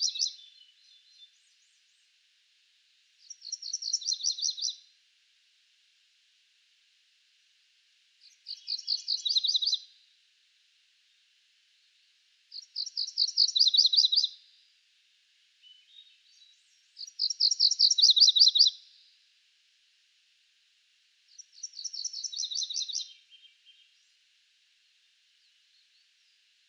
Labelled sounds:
MacGillivray's Warbler (Geothlypis tolmiei)
- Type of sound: song